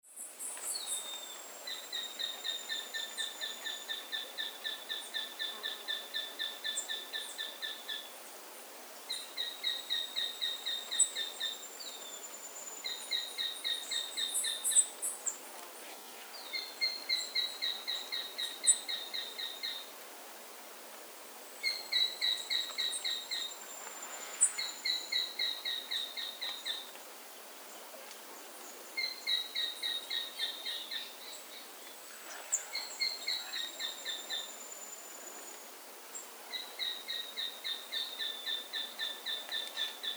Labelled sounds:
Western Woodhaunter (Automolus virgatus)
- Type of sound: song
- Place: RNA Arrierito Antioqueño, Anorí, Antioquia, Colombia
- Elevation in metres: 1700
- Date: 2017-01-22 10:05